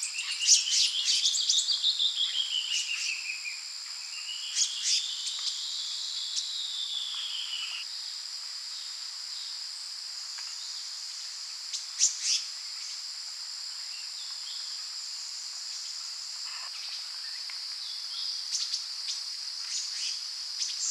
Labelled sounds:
Black-naped Monarch (Hypothymis azurea)